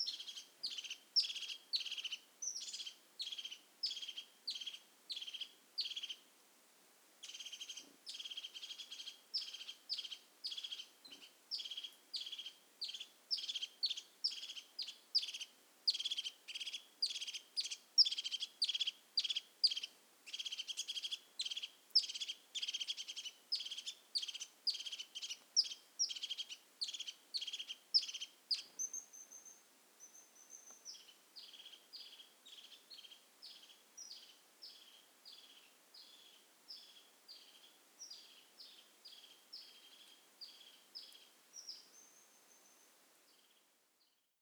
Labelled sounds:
European Crested Tit (Lophophanes cristatus)